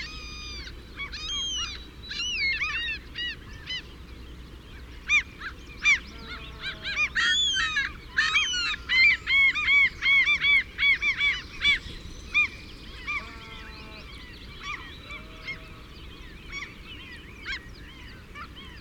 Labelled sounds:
Common Gull (Larus canus)